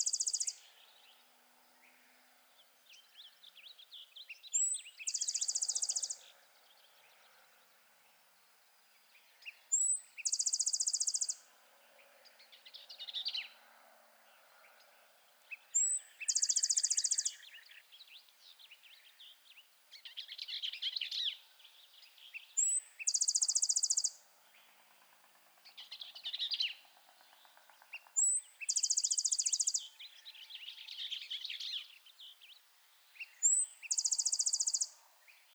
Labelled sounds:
Rufous-winged Sparrow (Peucaea carpalis)
- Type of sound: song